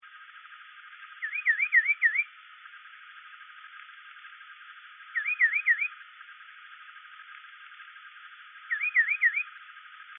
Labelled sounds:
Tropical Mockingbird (Mimus gilvus)
- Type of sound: song
- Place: Finca San Jorge, Morelia/Caquetá, Colombia
- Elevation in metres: 240
- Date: 2019-04-16 12:00